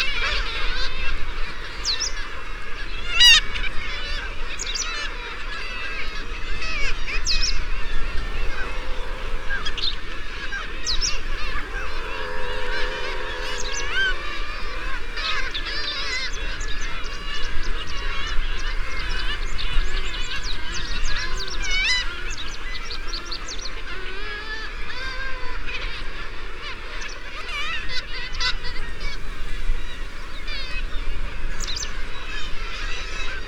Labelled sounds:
Black-legged Kittiwake (Rissa tridactyla)